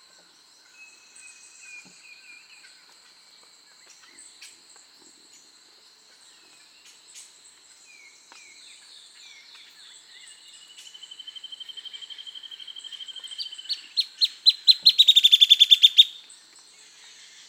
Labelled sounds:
Lesser Woodcreeper (Xiphorhynchus fuscus)